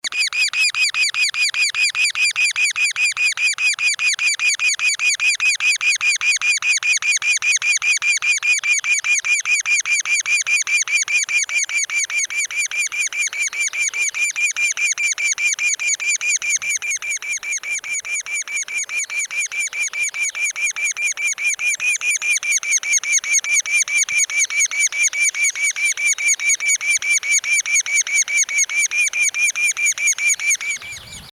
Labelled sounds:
Red-naped Sapsucker (Sphyrapicus nuchalis)
- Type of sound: begging call
- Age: juvenile
- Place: Lye Creek Campground, Humboldt County, Nevada, United States
- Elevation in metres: 2200
- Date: 2017-07-09 11:30
- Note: Nestlings begging from nest cavity. Calling was non-stop even when adult was not in vicinity with food